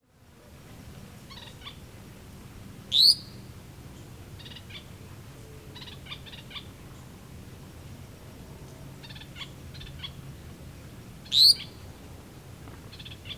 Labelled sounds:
Yellow-olive Flatbill (Tolmomyias sulphurescens)
- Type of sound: song
- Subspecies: sulphurescens
- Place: Serra dos Cocais, Valinhos, São Paulo, Brazil
- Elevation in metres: 800
- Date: 2020-06-13 10:00